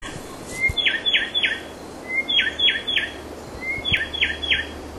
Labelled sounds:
Moustached Wren (Pheugopedius genibarbis)
- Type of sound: song
- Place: Cock-of-the-Rock Lodge, San Pedro, Pilcopata Road, Dpto. Cusco, Peru
- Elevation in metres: 1500
- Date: 2006-04-30 7:30